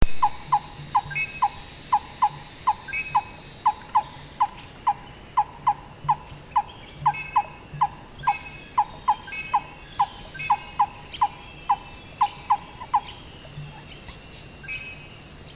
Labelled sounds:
Red-throated Barbet (Psilopogon mystacophanos)
- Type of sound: song
- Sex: male
- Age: adult
- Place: Tanintharyi (near Chaung-nauk-pyan), Myeik, Tanintharyi Region, Myanmar
- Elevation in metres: 120
- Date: 2015-05-25 17:00